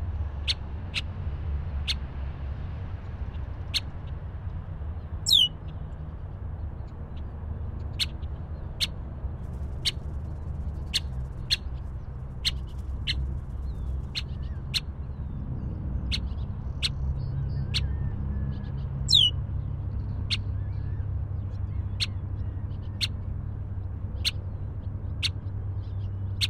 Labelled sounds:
Red-winged Blackbird (Agelaius phoeniceus)
- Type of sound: call